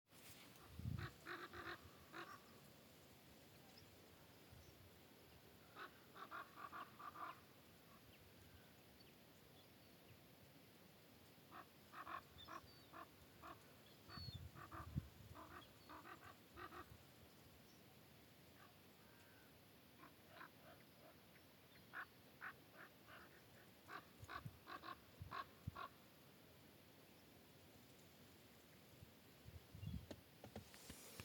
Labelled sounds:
Northern Raven (Corvus corax)
- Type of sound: flight call
- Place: San Giovanni in Fiore, Province of Cosenza, Calabria, Italy
- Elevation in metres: 800
- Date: 2023-01-06 12:39